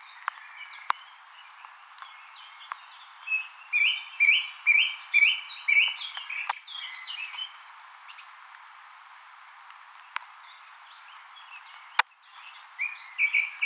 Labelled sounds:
Song Thrush (Turdus philomelos)
- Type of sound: song